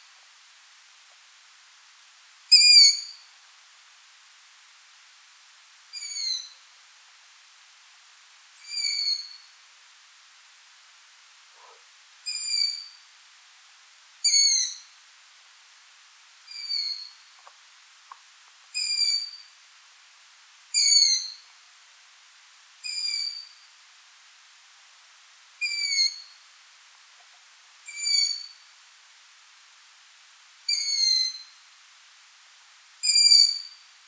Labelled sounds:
Long-eared Owl (Asio otus)
- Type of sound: begging call